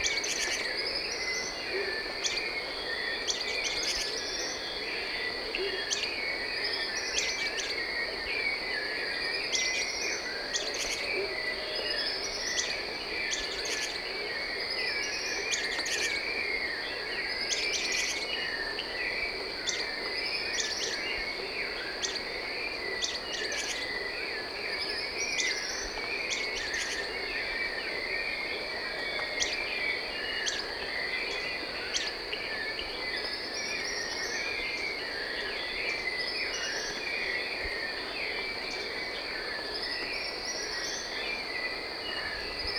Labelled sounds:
Coopmans's Elaenia (Elaenia brachyptera)
- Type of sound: dawn song